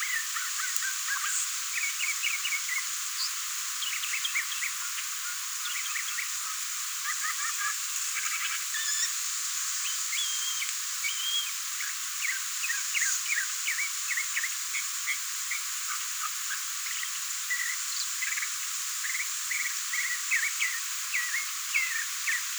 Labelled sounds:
Northern Mockingbird (Mimus polyglottos)
- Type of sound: song